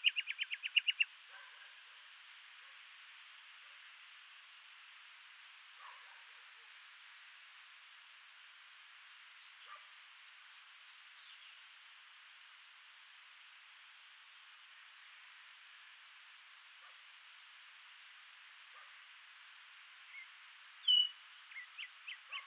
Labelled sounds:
Black-striped Sparrow (Arremonops conirostris)
- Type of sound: song